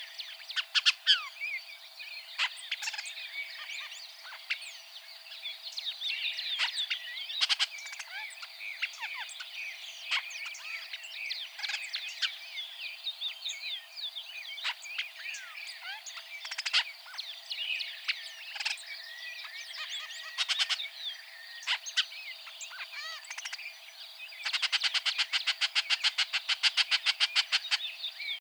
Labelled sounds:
Bullock's Oriole (Icterus bullockii)